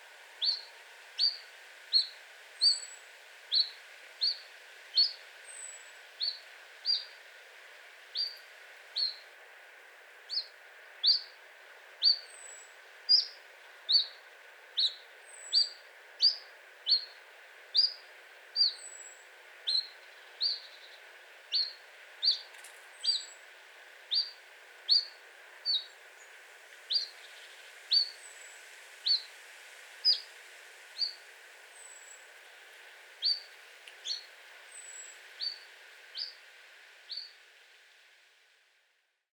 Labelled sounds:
Common Chiffchaff (Phylloscopus collybita)
- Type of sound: call